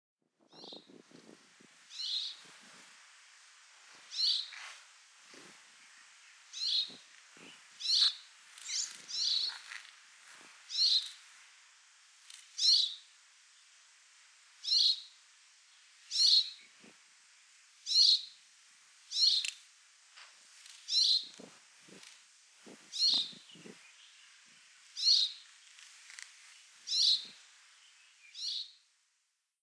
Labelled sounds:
Rock Sparrow (Petronia petronia)
- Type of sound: call
- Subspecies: intermedia
- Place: Aman Kutan, Kashkadarya Province, Uzbekistan
- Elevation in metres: 1600
- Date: 2015-05-25 09:00